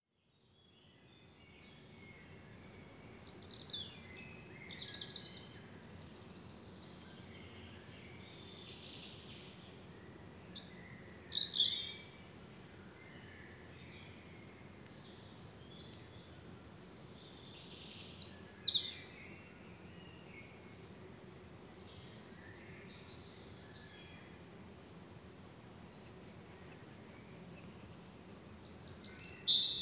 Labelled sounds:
European Robin (Erithacus rubecula)
- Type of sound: song
- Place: Naturpark Stromberg-Heuchelberg, Baden-Württemberg, Germany
- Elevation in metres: 400
- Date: 2020-05-16 18:09
- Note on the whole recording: Unattended recording from frequently used forest track in mixed forest. Equipment: Sony PCM-D100. Extract of XC640516 . Not exact location